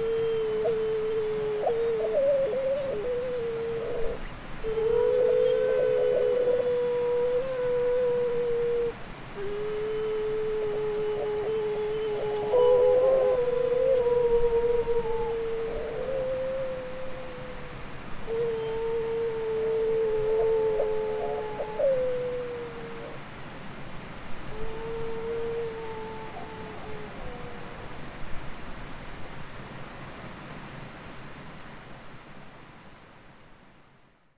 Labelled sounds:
Magenta Petrel (Pterodroma magentae)
- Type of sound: call